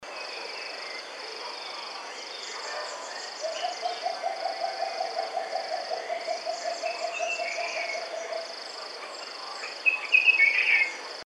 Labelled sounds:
White-eared Brown Dove (Phapitreron leucotis)
- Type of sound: song
- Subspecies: nigrorum
- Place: Nug-As Forest, Alcoy, Cebu, Central Visayas, Philippines
- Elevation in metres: 750
- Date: 2020-03-01 08:14